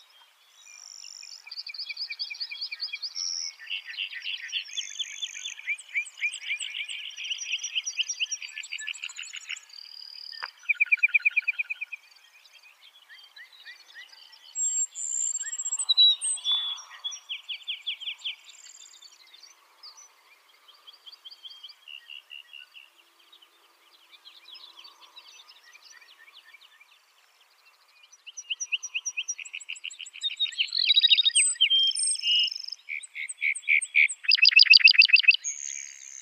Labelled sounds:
Lark Bunting (Calamospiza melanocorys)